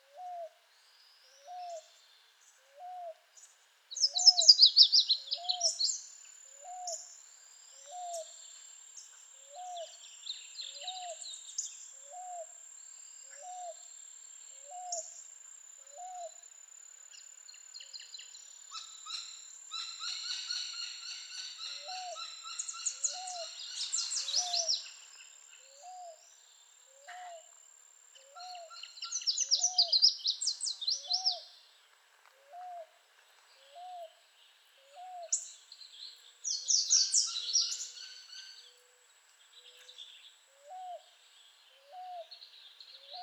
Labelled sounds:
Common Ground Dove (Columbina passerina)
- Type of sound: song